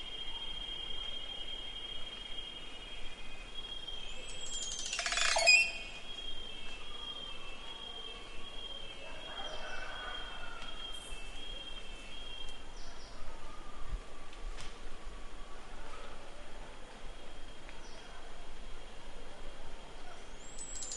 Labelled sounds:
Olive Oropendola (Psarocolius bifasciatus)
- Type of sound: song